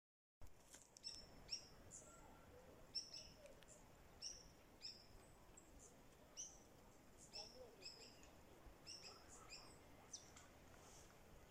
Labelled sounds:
Creamy-crested Spinetail (Cranioleuca albicapilla)
- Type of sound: call, flight call
- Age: adult
- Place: San Jeronimo (near Andahuaylas), Andahuaylas, Apurímac, Peru
- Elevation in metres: 3100
- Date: 2021-07-28 17:30
- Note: In a forest, saw 4 birds, in the end one of them does a flight call